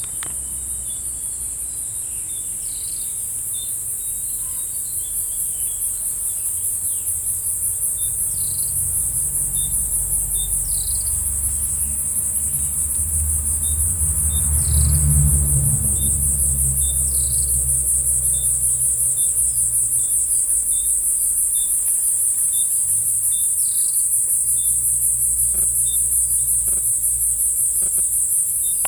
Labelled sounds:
Little Pied Flycatcher (Ficedula westermanni)
- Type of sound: call
- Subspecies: hasselti
- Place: Cangar-Tahura Raden Soerjo, East Java, Indonesia
- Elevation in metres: 1600